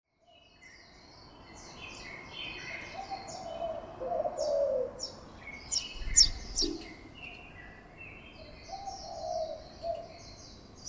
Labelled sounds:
Eurasian Tree Sparrow (Passer montanus)
- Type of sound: call
- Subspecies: saturatus
- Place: Tianlin Community, Shanghai, China
- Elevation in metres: 10
- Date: 2022-06-04 04:51